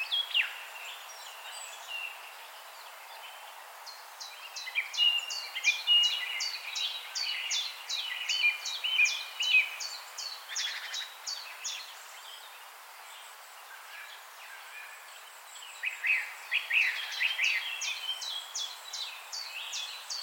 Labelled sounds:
Song Thrush (Turdus philomelos)
- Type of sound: song